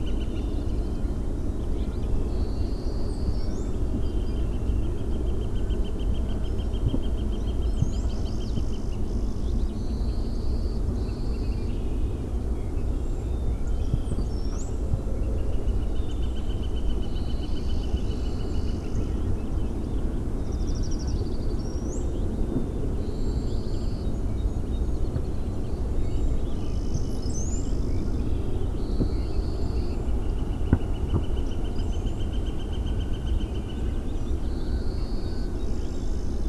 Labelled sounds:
Northern Flicker (Colaptes auratus)
- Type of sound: call